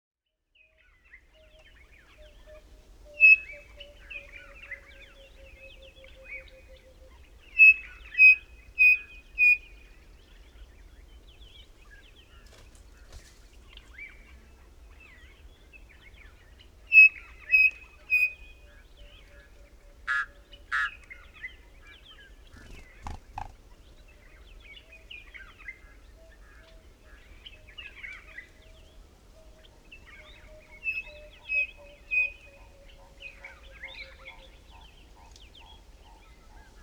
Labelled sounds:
Chinspot Batis (Batis molitor)
- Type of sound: song
- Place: Makhado Local Municipality (near Louis Trichardt), Vhembe District Municipality, Limpopo, South Africa
- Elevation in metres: 1100
- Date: 2023-09-02 08:00